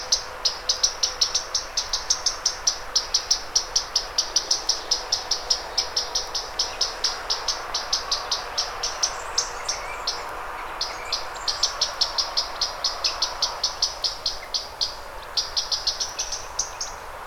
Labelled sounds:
Banded Wren (Thryophilus pleurostictus)
- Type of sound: call
- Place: Tehuantepec, Oaxaca, Mexico
- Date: 2001-03-16 07:00
- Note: ID certainty 100%. (Archiv. tape 123 side A track 31 seq. A)